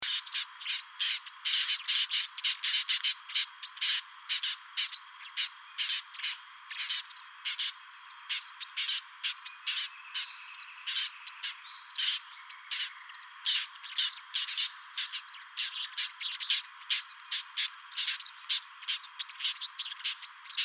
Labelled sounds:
Dusky-billed Parrotlet (Forpus modestus)
- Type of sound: call
- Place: Cristalino Jungle Lodge, MT, Brazil
- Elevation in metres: 250
- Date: 2009-09-12 11:40